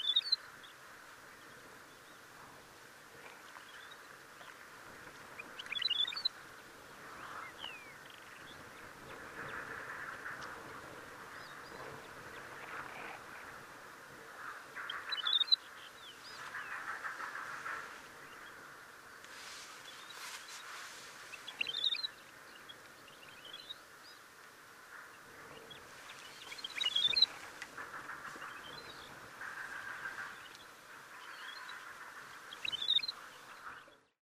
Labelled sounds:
Large-billed Lark (Galerida magnirostris)
- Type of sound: song